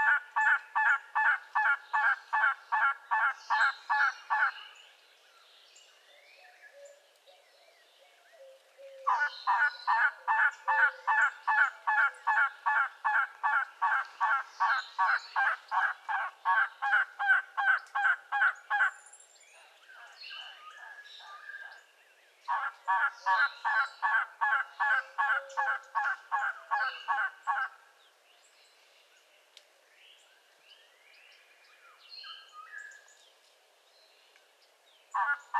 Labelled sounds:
Elegant Trogon (Trogon elegans)
- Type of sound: song